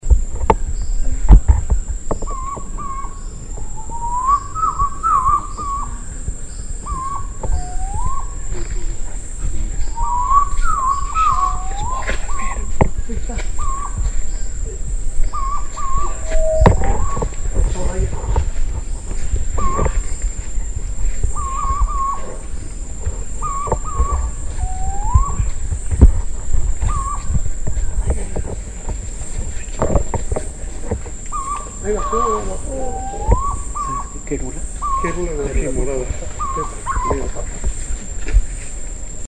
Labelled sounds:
Purple-throated Fruitcrow (Querula purpurata)
- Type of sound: song
- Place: Bahía Solano, Choco, Colombia
- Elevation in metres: 20
- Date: 2012-11-22 07:00